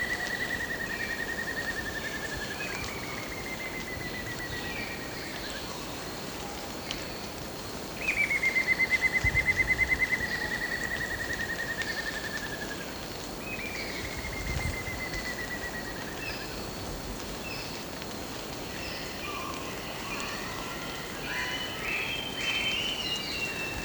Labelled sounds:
Brown-headed Paradise Kingfisher (Tanysiptera danae)
- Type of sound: song